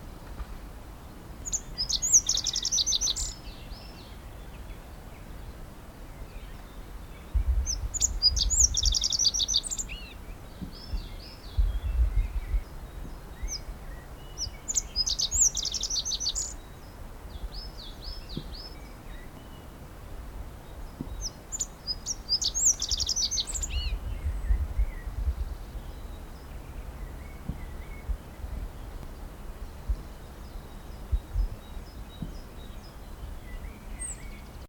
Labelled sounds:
Rock Bunting (Emberiza cia)
- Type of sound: song